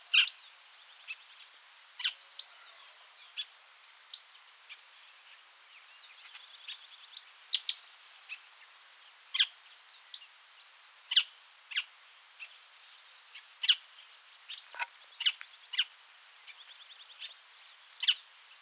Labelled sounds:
Grey Silky-flycatcher (Ptiliogonys cinereus)
- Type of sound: call